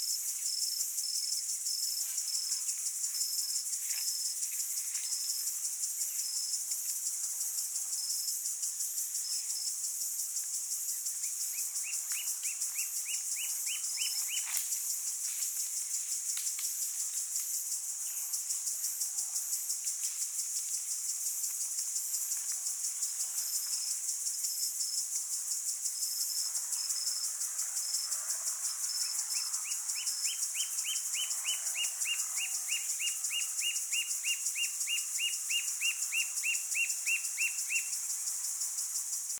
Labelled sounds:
Rusty-breasted Nunlet (Nonnula rubecula)
- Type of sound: song